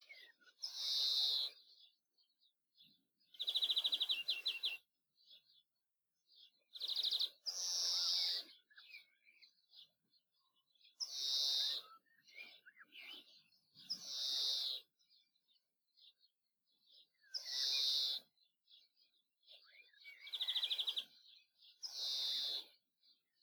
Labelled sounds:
European Greenfinch (Chloris chloris)
- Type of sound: song
- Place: Laconnex, Genève, Geneva, Switzerland
- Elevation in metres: 440
- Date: 2014-06-21 21:30